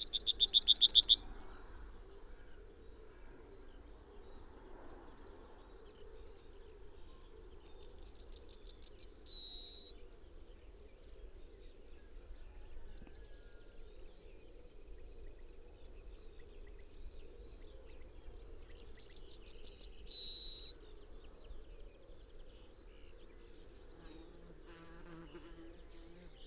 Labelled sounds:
Yellowhammer (Emberiza citrinella)
- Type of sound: song